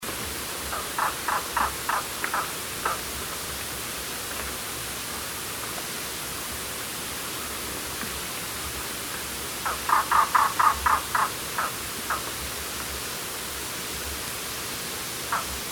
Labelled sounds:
Broad-billed Motmot (Electron platyrhynchum)
- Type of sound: alarm
- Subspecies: platyrhynchum
- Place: Pichincha: Río Guaycuyacu, Ecuador
- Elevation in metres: 600
- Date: 1993-08-30 6:45